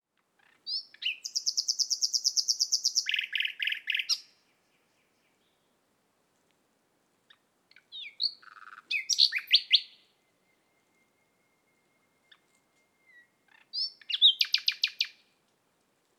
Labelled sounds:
Common Nightingale (Luscinia megarhynchos)
- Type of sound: song
- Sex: male
- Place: Baden-Württemberg (near Billigheim), Karlsruhe, Baden-Württemberg, Germany
- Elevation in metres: 280
- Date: 2017-04-15 03:00
- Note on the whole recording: The record was made with my DIY binaural microphone by using my own head. Recording distance was round about 5 meter